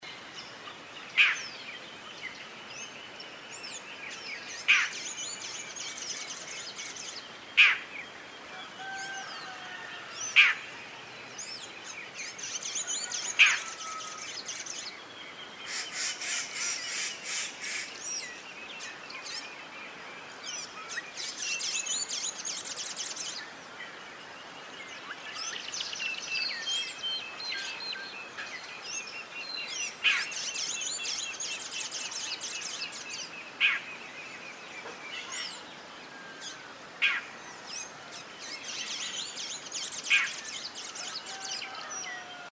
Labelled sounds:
Long-tailed Mockingbird (Mimus longicaudatus)
- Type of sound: call
- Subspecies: albogriseus
- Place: Carretera Limón - La Victoria, Macará, Loja, Ecuador
- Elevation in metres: 550
- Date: 2011-11-19 07:00